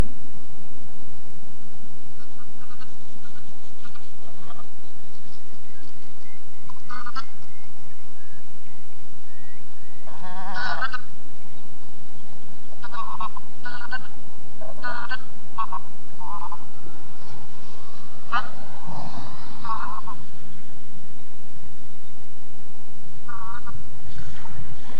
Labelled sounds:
Greylag Goose (Anser anser)
- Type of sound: nocturnal flight call
- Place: Ballyvoge, Cork, County Cork, Ireland
- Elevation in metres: 50
- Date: 2021-10-21 03:00
- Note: Presumably wild migrants. No known feral population in the vicinity + there had been an arrival of pink-footed geese in Cork at the time